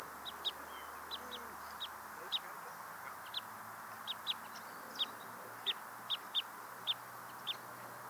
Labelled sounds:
Parrot Crossbill (Loxia pytyopsittacus)
- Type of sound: flight call
- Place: Leusden, Leusden, Utrecht, Netherlands
- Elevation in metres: 10
- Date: 2022-10-01 11:13